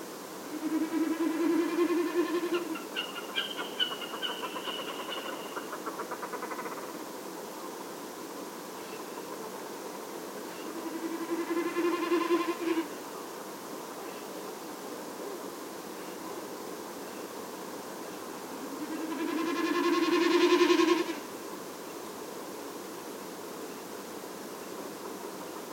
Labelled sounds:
Common Snipe (Gallinago gallinago)